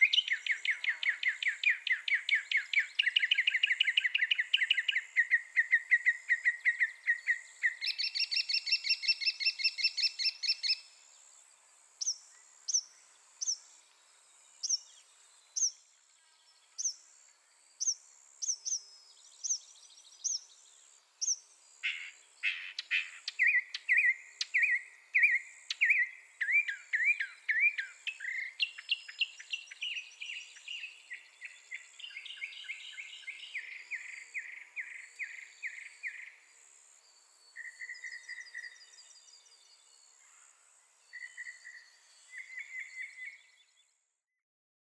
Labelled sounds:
Northern Mockingbird (Mimus polyglottos)
- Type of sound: song